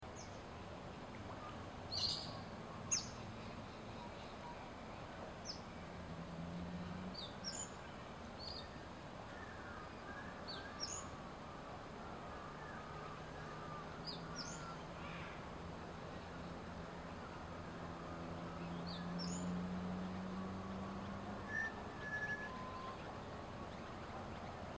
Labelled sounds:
Mistletoebird (Dicaeum hirundinaceum)
- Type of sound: call
- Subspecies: hirundinaceum
- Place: Tweed Heads South, New South Wales, Australia
- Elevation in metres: 0
- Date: 2014-07-02 08:00
- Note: A bird calling from a mangrove